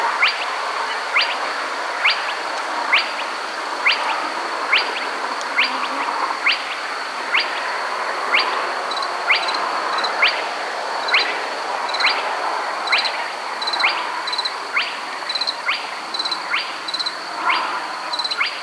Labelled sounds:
Spotted Crake (Porzana porzana)
- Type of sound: call
- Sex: male
- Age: adult
- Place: Gmina Wizna (near Rutki), Powiat łomżyński, Podlaskie, Poland
- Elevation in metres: 100
- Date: 2017-05-27 23:00
- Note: wet grassland near by the river Narev; original: 57 s 16bit 44.1 kHz PCM wav; MP3: 18 s 320 Kb/s 44.1 kHz setup: Sennheiser MKE-400 + dead cat, Olympus DM-550